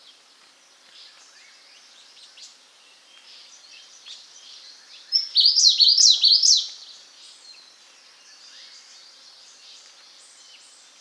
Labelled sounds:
Blyth's Leaf Warbler (Phylloscopus reguloides)
- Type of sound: song